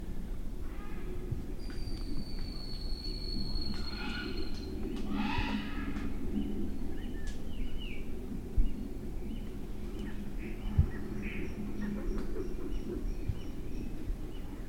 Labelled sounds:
Rufous-necked Puffbird (Malacoptila rufa)
- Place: Tapirapé Aquirí National Forest, Brazil
- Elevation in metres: 220
- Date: 2021-08-06 06:30